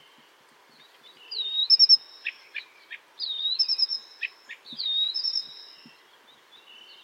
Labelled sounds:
Blyth's Reed Warbler (Acrocephalus dumetorum)
- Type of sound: song
- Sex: male
- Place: Lierne, Trøndelag, Norway
- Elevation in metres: 360
- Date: 2020-06-16 22:25